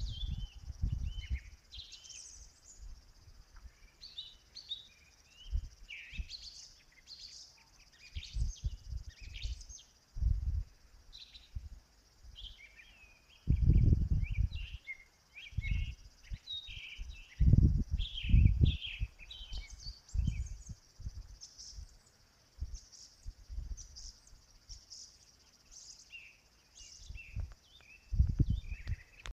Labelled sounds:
Song Thrush (Turdus philomelos)
- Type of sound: song